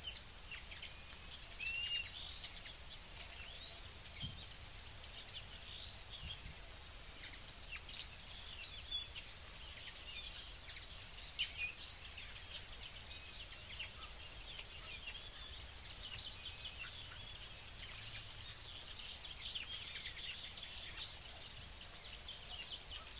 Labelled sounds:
Common Linnet (Linaria cannabina)